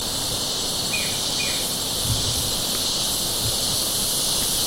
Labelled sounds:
Brownish Twistwing (Cnipodectes subbrunneus)
- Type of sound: call
- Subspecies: subbrunneus
- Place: Buenaventura NR, El Oro, Ecuador
- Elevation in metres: 500
- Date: 2020-02-10 15:34